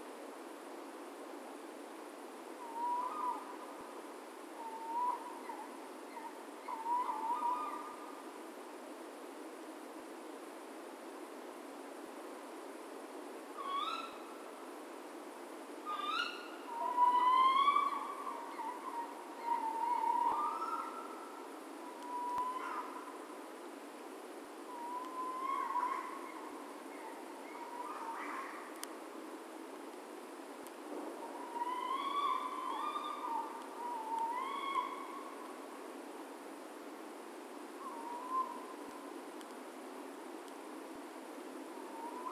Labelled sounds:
Tawny Owl (Strix aluco)